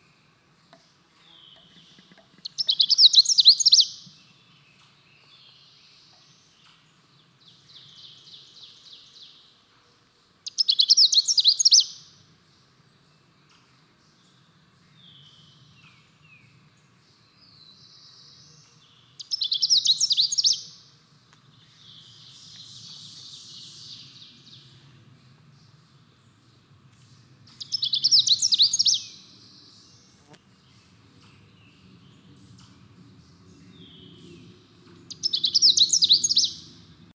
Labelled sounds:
Canada Warbler (Cardellina canadensis)
- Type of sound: song